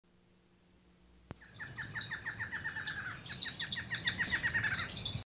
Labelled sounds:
Bar-crested Antshrike (Thamnophilus multistriatus)
- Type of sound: song
- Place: Arbalaez (Cundinamarca), en la finca El Placer, Colombia
- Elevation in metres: 1950
- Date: 2005-11-17 10:21